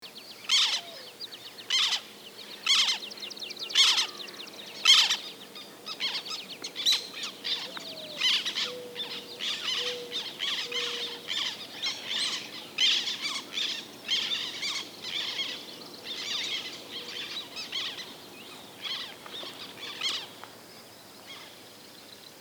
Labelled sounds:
Black Tern (Chlidonias niger)
- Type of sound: call
- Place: Glacial Lakes State Park, Pope County, Minnesota, United States
- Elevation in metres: 380
- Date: 2018-07-24 06:22
- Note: Birds flying over wetlands along a trail through tallgrass prairie